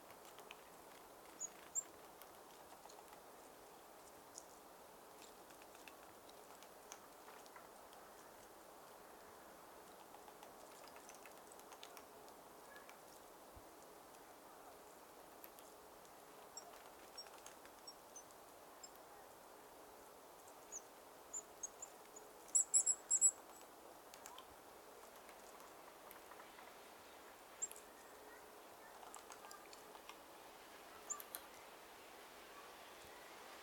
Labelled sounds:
Willow Tit (Poecile montanus)